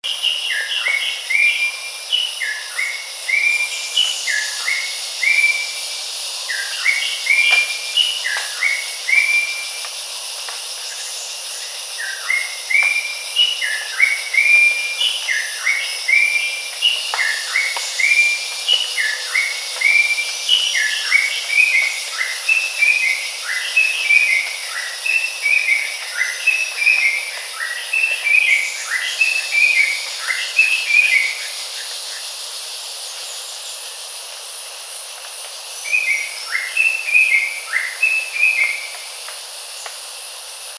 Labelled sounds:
Rusty-breasted Wren-Babbler (Gypsophila rufipectus)
- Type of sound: song
- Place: Danau Ranau, Bukit Barisan Selatan NP, Lampung, Sumatra, Indonesia
- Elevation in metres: 1450
- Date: 2009-07-05